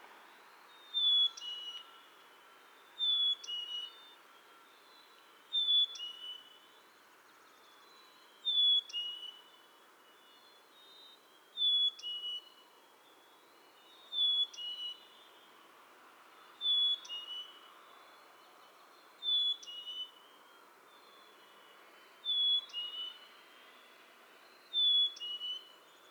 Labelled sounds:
Black-capped Chickadee (Poecile atricapillus)
- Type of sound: song